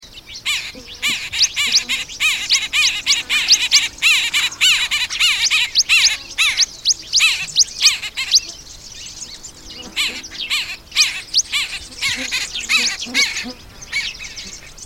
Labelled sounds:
Northern Pied Babbler (Turdoides hypoleuca)
- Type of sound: call
- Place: Nyeri, Kenya
- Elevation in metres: 1700
- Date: 2016-01-25 17:10
- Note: This recording was taken in an uncultivated patch with the Dedan Kimathi University of Technology farm. Several Babblers could be heard and seen. Here are some pictures: 1,2